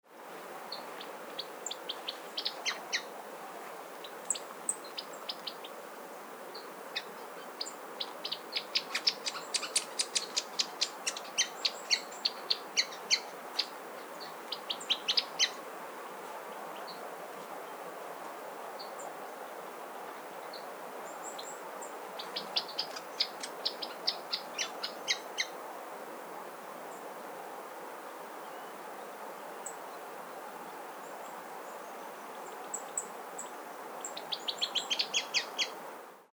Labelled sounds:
White-throated Tyrannulet (Mecocerculus leucophrys)
- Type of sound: call
- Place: Parque Natural Los Nevados, Colombia
- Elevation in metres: 3600
- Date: 2017-02-09 11:48